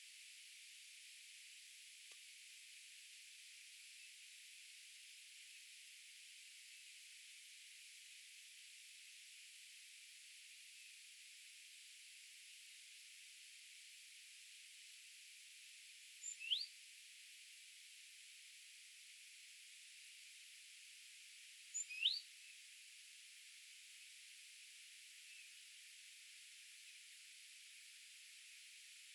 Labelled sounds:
Great Tit (Parus major)